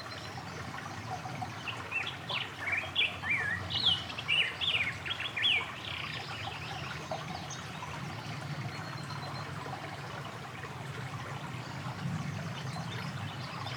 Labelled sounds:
Black-headed Grosbeak (Pheucticus melanocephalus)
- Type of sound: song